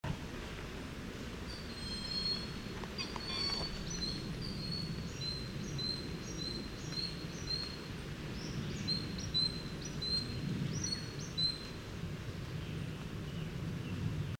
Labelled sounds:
Broad-winged Hawk (Buteo platypterus)
- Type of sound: call
- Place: Caroline (near Brooktondale), Tompkins County, New York, United States
- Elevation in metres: 460
- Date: 2018-06-13 07:30